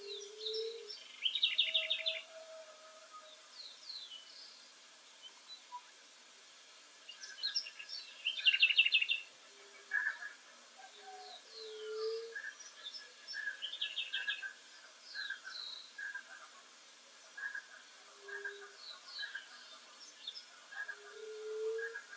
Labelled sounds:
White-tipped Dove (Leptotila verreauxi)
- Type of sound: song